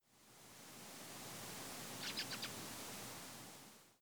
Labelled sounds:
Ring Ouzel (Turdus torquatus)
- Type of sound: NFC, flight call
- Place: Lesquerde, Pyrénées-Orientales, Occitanie, France
- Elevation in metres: 280
- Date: 2019-10-17 03:15